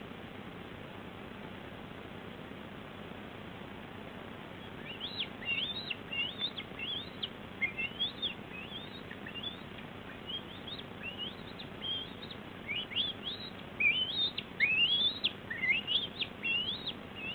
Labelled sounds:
Crested Honey Buzzard (Pernis ptilorhynchus)
- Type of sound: begging call